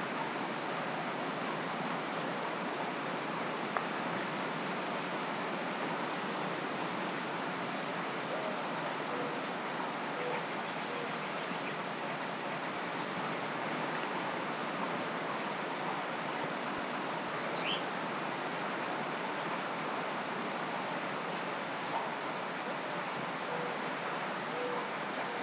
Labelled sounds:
Hutton's Vireo (Vireo huttoni)
- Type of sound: call
- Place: Atascadero, California, Cerro Alto Campground, United States
- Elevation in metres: 340
- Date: 2018-04-08 16:40